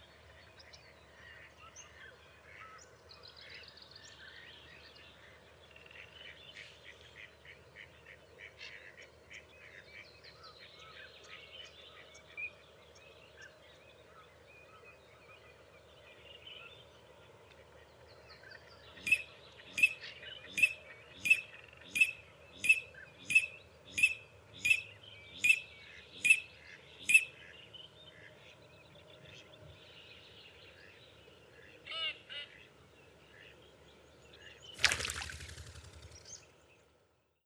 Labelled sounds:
Eurasian Teal (Anas crecca)